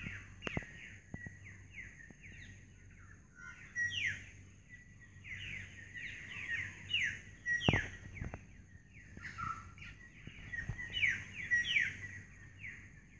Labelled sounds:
Australasian Figbird (Sphecotheres vieilloti)
- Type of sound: song